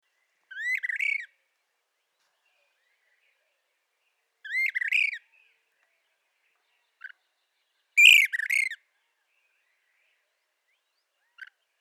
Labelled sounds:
Brown-crested Flycatcher (Myiarchus tyrannulus)
- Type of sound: dawn song
- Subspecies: magister
- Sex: male
- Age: adult
- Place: Portal, Arizona, United States
- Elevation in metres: 1400
- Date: 2022-05-20 04:32
- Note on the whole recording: not seen ; dawn song out in mesquites 50 m beyond the riparian; others audible off to the side; interval shortened at 2:41